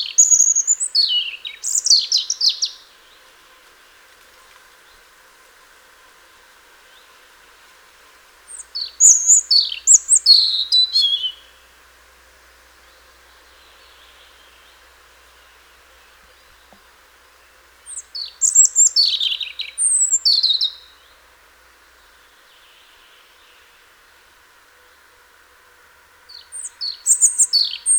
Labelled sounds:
European Robin (Erithacus rubecula)
- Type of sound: song